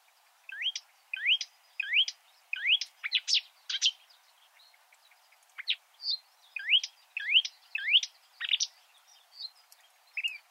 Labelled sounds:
Marsh Warbler (Acrocephalus palustris)
- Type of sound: song